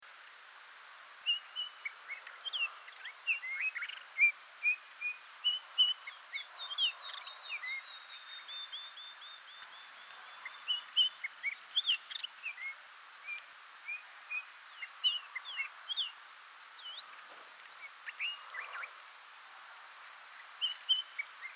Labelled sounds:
Kalahari Scrub Robin (Cercotrichas paena)
- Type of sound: song
- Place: Red Sounds Country Lodge, Gamagara Local Municipality, Kalahari District Council, Northern Cape, South Africa
- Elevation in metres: 1400
- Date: 2019-10-26 18:13